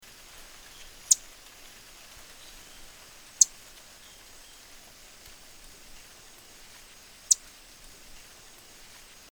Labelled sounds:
Yellow-bellied Tanager (Ixothraupis xanthogastra)
- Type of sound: call
- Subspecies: xanthogastra
- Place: Mitu, Vaupes, Colombia
- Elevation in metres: 190
- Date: 2011-06-08 13:30